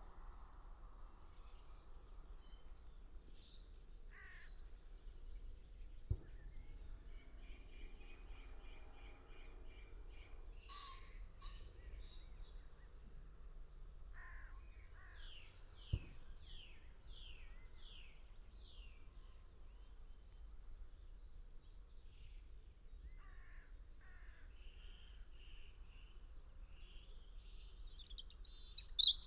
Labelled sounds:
European Robin (Erithacus rubecula)
- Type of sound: song